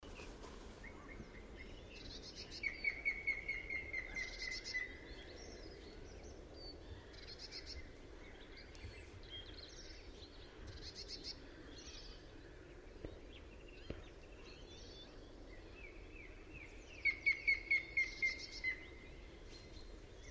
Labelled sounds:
Grey-headed Woodpecker (Picus canus)
- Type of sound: song
- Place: Fågelsundet, Tierp, Uppsala län, Sweden
- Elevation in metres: 5
- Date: 2015-04-25 10:26